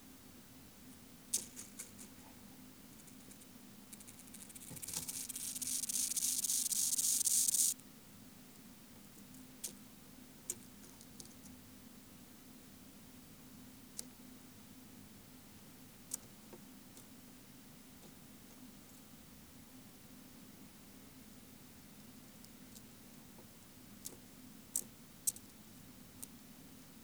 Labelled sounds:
Rufous Grasshopper (Gomphocerippus rufus)
- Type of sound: calling song
- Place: Schin op Geul, along railway, Netherlands
- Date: 1992-09-09